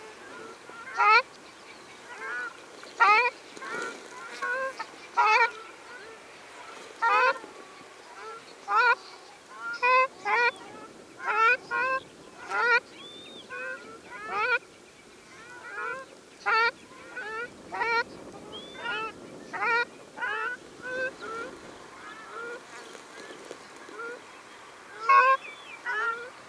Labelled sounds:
Ruddy Shelduck (Tadorna ferruginea)
- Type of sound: flight call